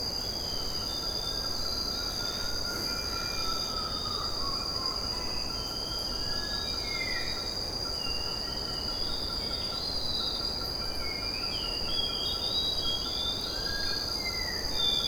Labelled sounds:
Forest Robin (Stiphrornis erythrothorax)
- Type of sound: song
- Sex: male
- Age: adult
- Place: Mbam et Djerem National Park, WCS research station for Chimpanzee studies, main camp, Cameroon
- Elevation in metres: 750
- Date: 2019-03-05 06:30
- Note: Same male as XC554694, but 3 minutes later in the same place and habitat conditions